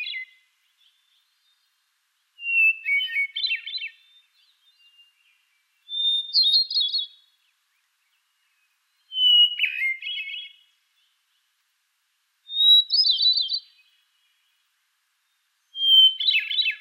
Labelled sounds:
Hermit Thrush (Catharus guttatus)